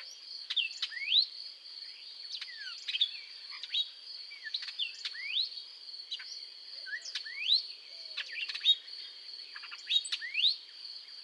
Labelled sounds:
Hooded Oriole (Icterus cucullatus)